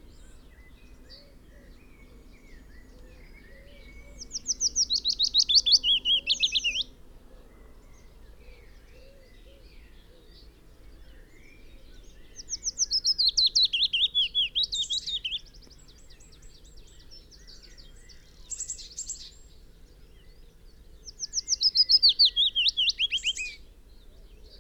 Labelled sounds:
Willow Warbler (Phylloscopus trochilus)
- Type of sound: song